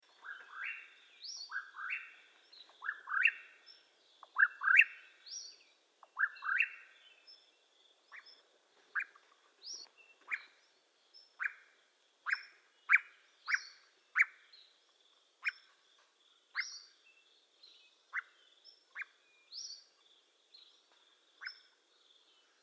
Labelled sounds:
Mexican Whip-poor-will (Antrostomus arizonae)
- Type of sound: call, song
- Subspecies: arizonae
- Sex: male
- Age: adult
- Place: Pinery Canyon, Chiricahua Mountains, Cochise County, Arizona, United States
- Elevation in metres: 2100
- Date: 2020-06-25 04:36
- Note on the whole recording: chip (Grip of Pieplow) notes in the early part were mostly in flight, but then some perched; chip note at end was at it took off from 20 m up in a tall Arizona Pine